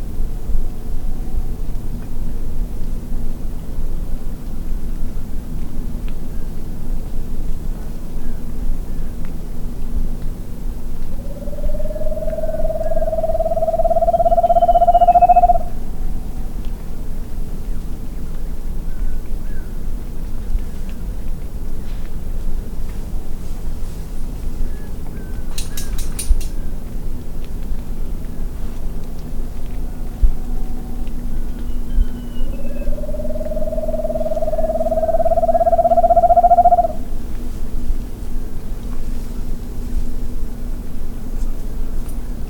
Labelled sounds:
Undulated Antpitta (Grallaria squamigera)
- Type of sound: call